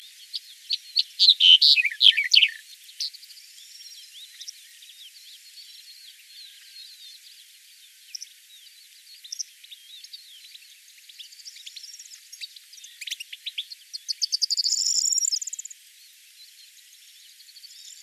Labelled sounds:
Black-headed Bunting (Emberiza melanocephala)
- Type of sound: song
- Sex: male
- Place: Lesbos Prefecture, North Aegean, Egeo, Greece
- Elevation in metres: 0
- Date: 2014-04-26 11:00